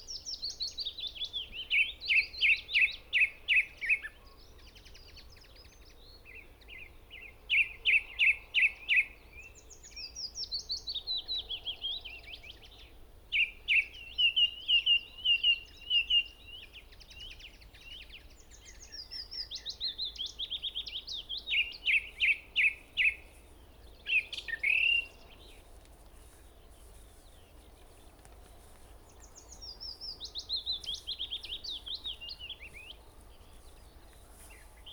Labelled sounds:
Song Thrush (Turdus philomelos)
- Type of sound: song